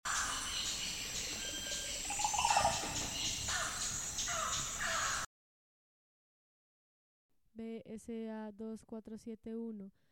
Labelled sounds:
Green Oropendola (Psarocolius viridis)